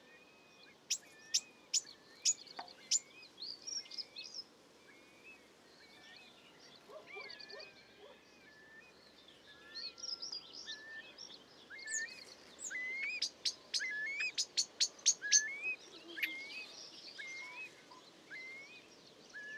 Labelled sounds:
Marsh Warbler (Acrocephalus palustris)
- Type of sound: song